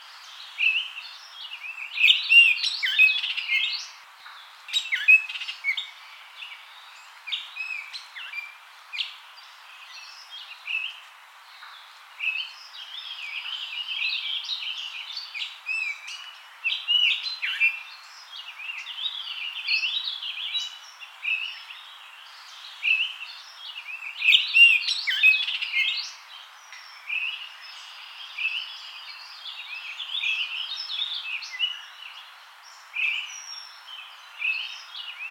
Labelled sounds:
Baltimore Oriole (Icterus galbula)
- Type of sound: song
- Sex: male
- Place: North Bergen, Hudson County, New Jersey, United States
- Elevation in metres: 60
- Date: 2016-05-25 06:30